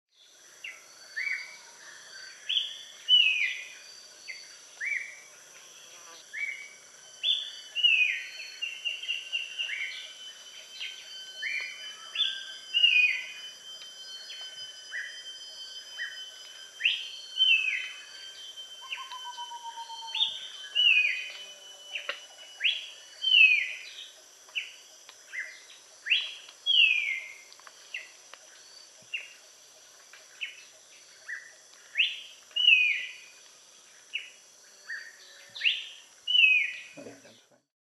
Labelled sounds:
Horsfield's Babbler (Malacocincla sepiaria)
- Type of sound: song
- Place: Blau trail. Taman Negara, Pahang, Malaysia
- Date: 2014-06-02 09:30